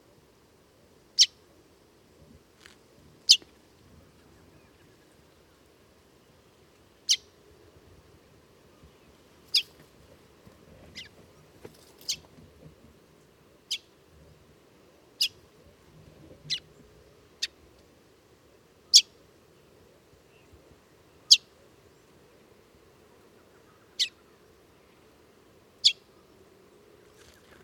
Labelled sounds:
White-throated Seedeater (Sporophila albogularis)
- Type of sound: call